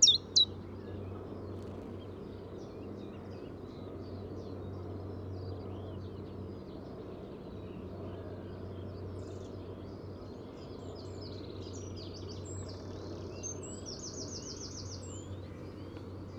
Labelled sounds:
Common Chiffchaff (Phylloscopus collybita)
- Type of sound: song